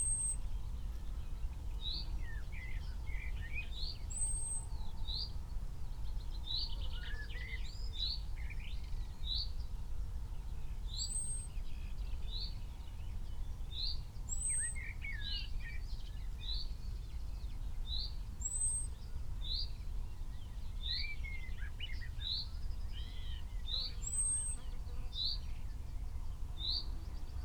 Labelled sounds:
Song Thrush (Turdus philomelos)
- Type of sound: song